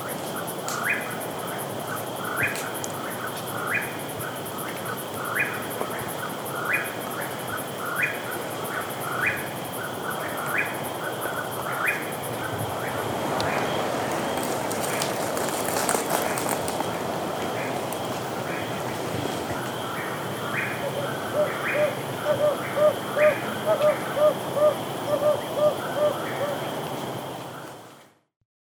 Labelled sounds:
Whiskered Screech Owl (Megascops trichopsis)
- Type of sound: song